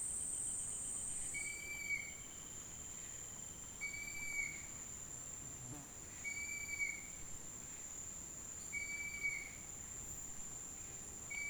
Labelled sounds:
Rufous-crowned Antpitta (Pittasoma rufopileatum)
- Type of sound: song